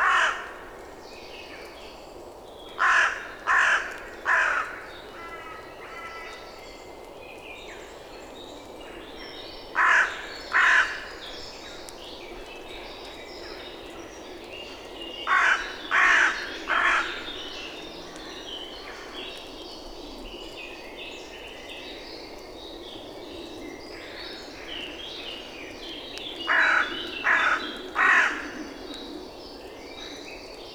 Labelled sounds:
Carrion Crow (Corvus corone)
- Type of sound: call